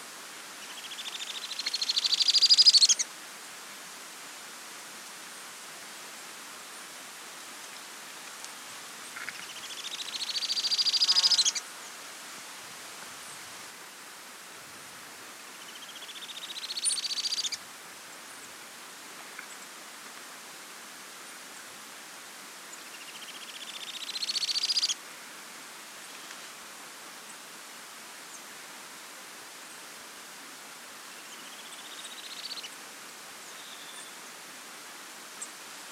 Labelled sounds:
Black-throated Thistletail (Asthenes harterti)
- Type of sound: song